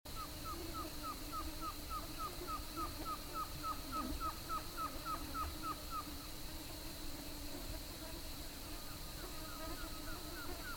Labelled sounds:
Green-backed Trogon (Trogon viridis)